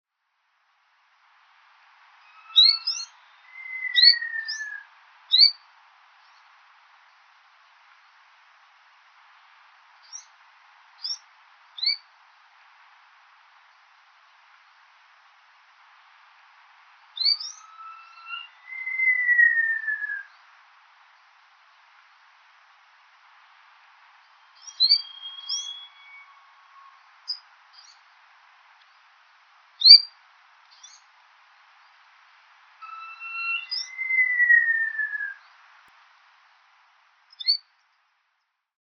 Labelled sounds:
Philippine Megapode (Megapodius cumingii)
- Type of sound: subsong
- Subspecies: cumingii
- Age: adult
- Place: Kampong Mantanani, Sabah, Malaysia
- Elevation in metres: 0
- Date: 2023-11-02 09:30